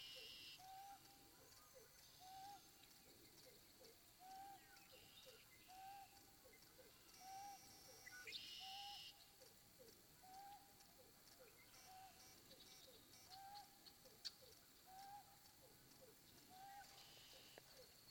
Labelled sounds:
Pied-billed Grebe (Podilymbus podiceps)
- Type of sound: call